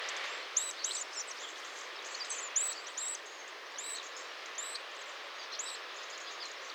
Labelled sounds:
European Rock Pipit (Anthus petrosus)
- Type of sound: call, high calls
- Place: Île-de-Sein, Finistère, Bretagne, France
- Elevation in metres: 0
- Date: 2019-10-08 09:00